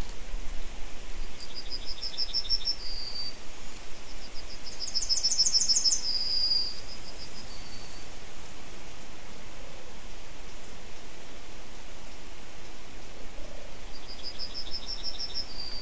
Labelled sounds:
Yellowhammer (Emberiza citrinella)
- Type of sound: song